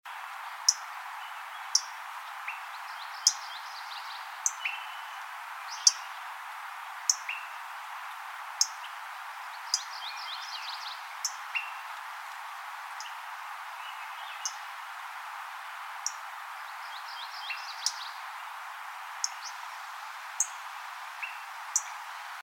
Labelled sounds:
MacGillivray's Warbler (Geothlypis tolmiei)
- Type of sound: call
- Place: Revelstoke, Columbia-Shuswap, British Columbia, Canada
- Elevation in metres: 440
- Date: 2017-07-07 07:30